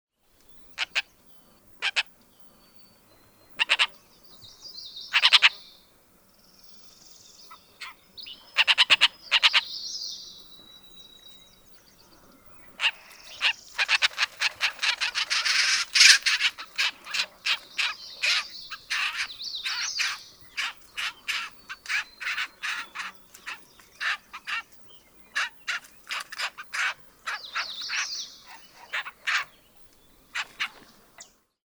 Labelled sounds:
Canada Jay (Perisoreus canadensis)
- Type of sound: Call
- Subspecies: canadensis
- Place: East Inlet Road, Coos Co., New Hampshire, United States
- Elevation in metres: 595
- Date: 2010-05-29 8:30